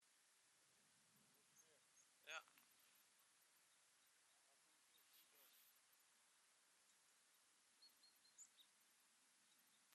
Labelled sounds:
Parrot Crossbill (Loxia pytyopsittacus)
- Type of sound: flight call
- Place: Leersum, Utrechtse Heuvelrug, Utrecht, Netherlands
- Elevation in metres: 10
- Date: 2022-10-22 10:30